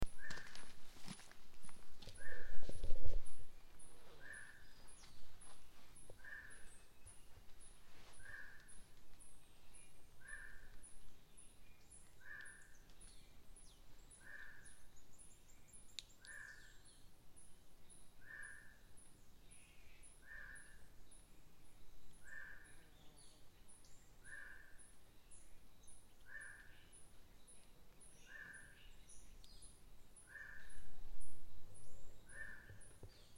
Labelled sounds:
Hooded Tinamou (Nothocercus nigrocapillus)
- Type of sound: song
- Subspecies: cadwaladeri
- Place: Yambrasbamba, Provincia de Bongará, Amazonas, Peru
- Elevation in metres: 2300
- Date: 2019-07-03 08:46
- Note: Recording not modified. Primary cloudforest